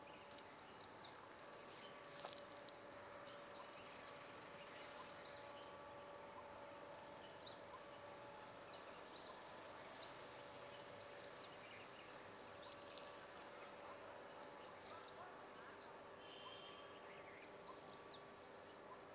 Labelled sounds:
Purple Sunbird (Cinnyris asiaticus)